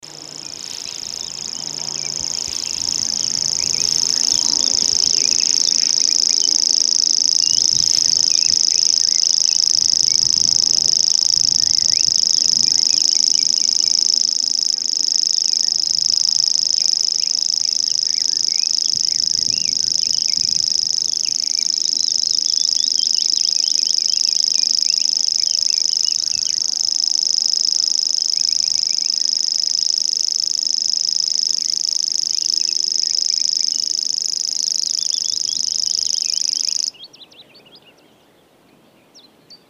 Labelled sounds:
Common Grasshopper Warbler (Locustella naevia)
- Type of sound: song
- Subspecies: naevia
- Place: Vogelenzang, Amsterdamse Waterleidingduinen, Netherlands
- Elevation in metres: 5
- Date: 2010-05-05 14:04
- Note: long song